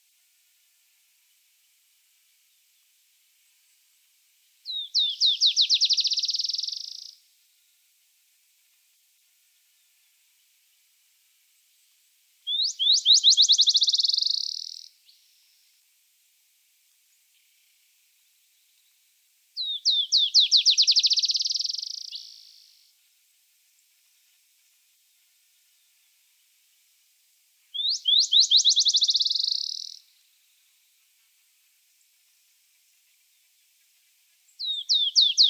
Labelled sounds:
Black-chinned Sparrow (Spizella atrogularis)
- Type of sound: song